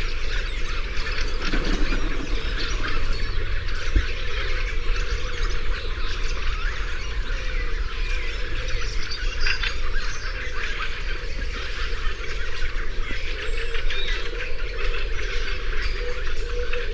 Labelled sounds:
Fieldfare (Turdus pilaris)